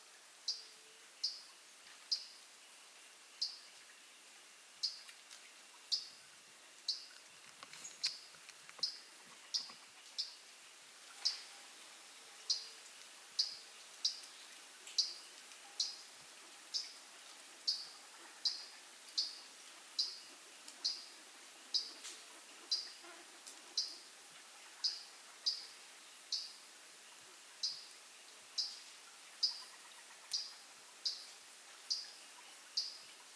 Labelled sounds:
Louisiana Waterthrush (Parkesia motacilla)
- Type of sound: call